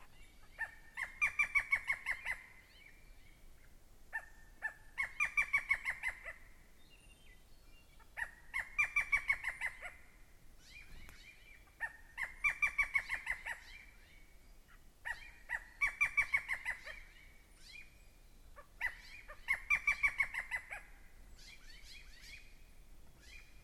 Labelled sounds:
Barred Forest Falcon (Micrastur ruficollis)
- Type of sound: call
- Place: Ejido Carrizal de Bravo, Guerrero, Mexico
- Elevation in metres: 2655
- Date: 2010-06-11 20:01